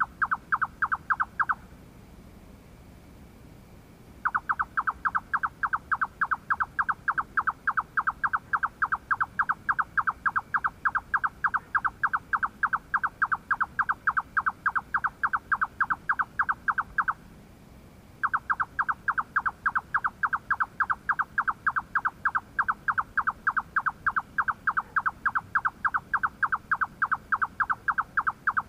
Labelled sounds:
Red-necked Nightjar (Caprimulgus ruficollis)